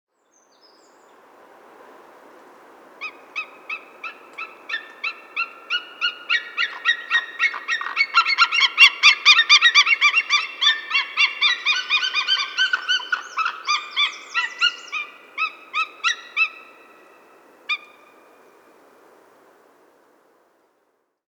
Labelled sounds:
White-tailed Eagle (Haliaeetus albicilla)
- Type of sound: call
- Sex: female, male
- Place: Västra Götaland, Sweden
- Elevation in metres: 120
- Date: 2014-02-28 10:00
- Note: Call from a pair on nest